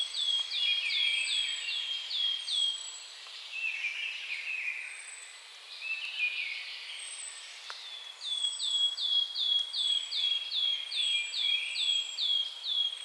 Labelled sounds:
Wood Warbler (Phylloscopus sibilatrix)
- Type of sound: song